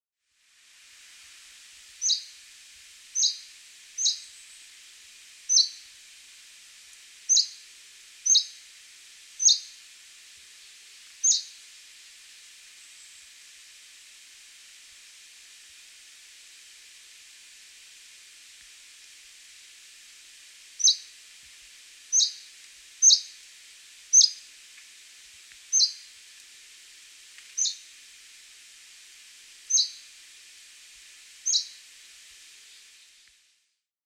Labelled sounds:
Canary Islands Chiffchaff (Phylloscopus canariensis)
- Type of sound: call
- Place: Isla de la Palma (near El Paso), Santa Cruz de Tenerife, Canarias, Spain
- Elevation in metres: 1400
- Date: 2012-12-14 10:00